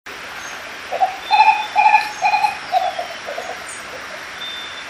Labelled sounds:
Green Ibis (Mesembrinibis cayennensis)
- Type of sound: song
- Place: Setor Samambaia, mata seca, perto da UFG-Agronomia, Goiânia-Goiás, Brazil
- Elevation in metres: 750
- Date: 2017-11-30 08:40